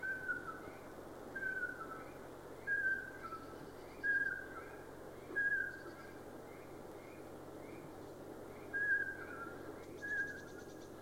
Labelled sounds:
Eurasian Pygmy Owl (Glaucidium passerinum)
- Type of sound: song
- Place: Båtfors, Uppland, Sweden
- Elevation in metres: 40
- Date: 1997-03-23 08:30